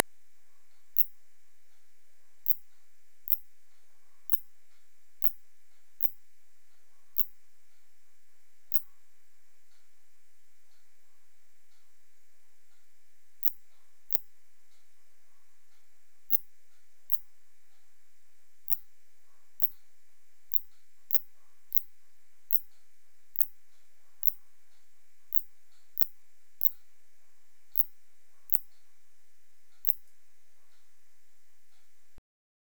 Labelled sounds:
Mediterranean Katydid (Phaneroptera nana)
- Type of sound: ? calling song
- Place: Baden-Württemberg, Heidelberg, 28 vii 2018, coll. Martina Heller, location:, Germany
- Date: 2018-08-01 02:43